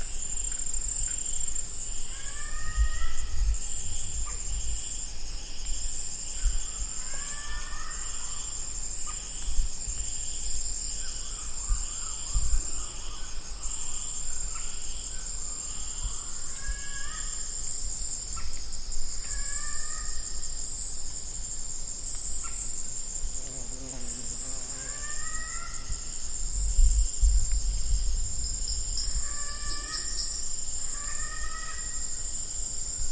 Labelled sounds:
Guianan Toucanet (Selenidera piperivora)
- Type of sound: call
- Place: Serra do Navio, AP, Brazil
- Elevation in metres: 170
- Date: 2014-03-01 11:30
- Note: Interior of terra firme forest. 80% - comments welcome